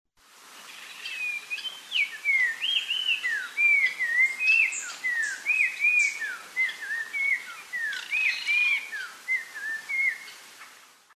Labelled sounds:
Spot-breasted Oriole (Icterus pectoralis)
- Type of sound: song
- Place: Managua, Nicaragua
- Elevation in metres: 0